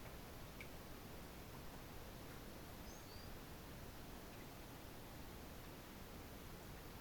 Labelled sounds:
Common Sandpiper (Actitis hypoleucos)
- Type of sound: nocturnal flight call
- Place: Clevedon, North Somerset, England, United Kingdom
- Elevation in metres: 10
- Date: 2020-08-06 03:28